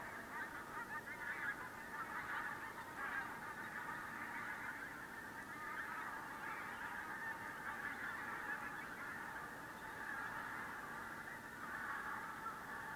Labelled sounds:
Pink-footed Goose (Anser brachyrhynchus)
- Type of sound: call, flight call, nocturnal flight call
- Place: Filey, North Yorkshire, England, United Kingdom
- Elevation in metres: 40
- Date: 2020-11-22 00:49